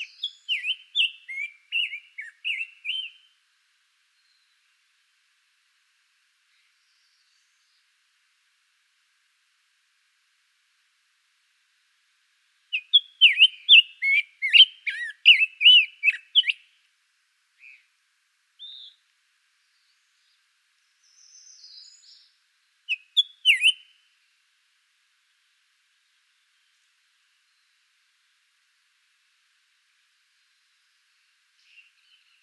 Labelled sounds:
Black-headed Grosbeak (Pheucticus melanocephalus)
- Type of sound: song